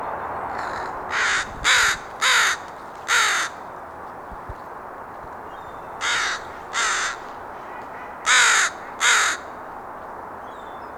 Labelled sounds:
American Crow (Corvus brachyrhynchos)
- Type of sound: call
- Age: adult
- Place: Burnaby Lake Regional Park, British Columbia, Canada
- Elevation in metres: 10
- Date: 2019-11-11 08:30
- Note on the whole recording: Mono with Sennheiser mic. Bird standing on the top of a tree